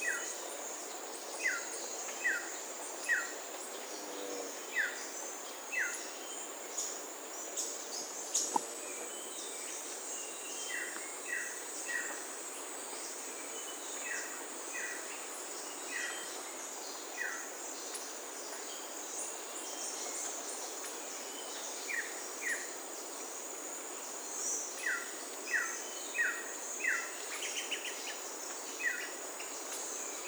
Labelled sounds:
Scarlet-rumped Cacique (Cacicus microrhynchus)